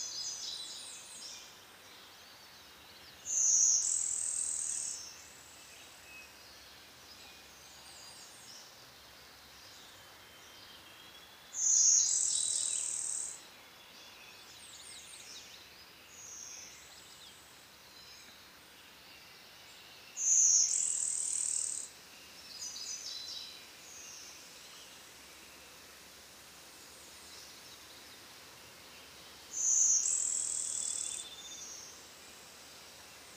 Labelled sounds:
Blue-winged Warbler (Vermivora cyanoptera)
- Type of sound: song